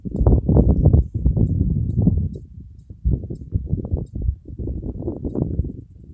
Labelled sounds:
Common Kestrel (Falco tinnunculus)
- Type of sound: call, flight call
- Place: Campi Flegrei, Italy
- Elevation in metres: 100
- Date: 2017-06-24 13:47